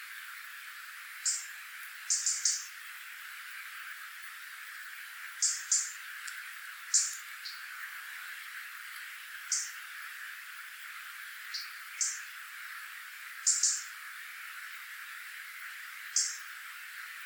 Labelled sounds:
European Robin (Erithacus rubecula)
- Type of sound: call